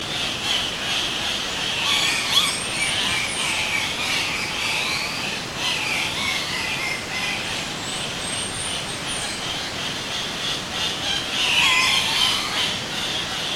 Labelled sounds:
Andean Cock-of-the-rock (Rupicola peruvianus)
- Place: Jardín. Antioquia, Colombia
- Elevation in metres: 1850
- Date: 2010-05-18 5:50